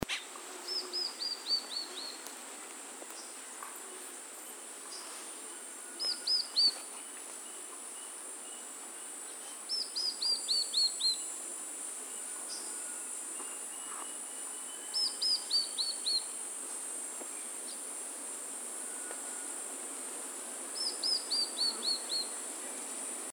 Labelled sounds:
Tropical Gnatcatcher (Polioptila plumbea)
- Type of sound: song
- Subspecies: plumbiceps
- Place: Venezuela Hato Pinero, Cojedes, Venezuela
- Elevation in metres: 70
- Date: 2008-01-25 10:50